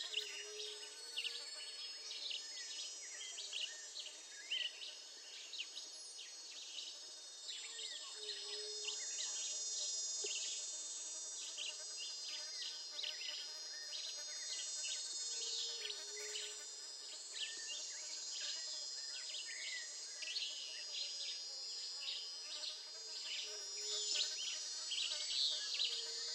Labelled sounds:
Yellow-green Vireo (Vireo flavoviridis)
- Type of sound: song